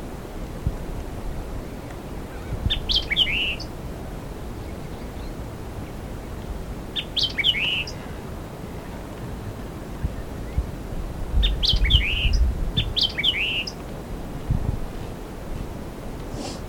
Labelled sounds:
White-eyed Vireo (Vireo griseus)
- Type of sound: song